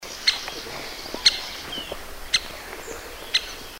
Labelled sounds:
Crimson-breasted Woodpecker (Dryobates cathpharius)
- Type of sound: call, flight call
- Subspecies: cathpharius
- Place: Kori La, Mongar, Bhutan
- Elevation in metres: 2000
- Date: 2012-11-19 10:00
- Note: Given in flight as it flew from a tall pine away from me down the valley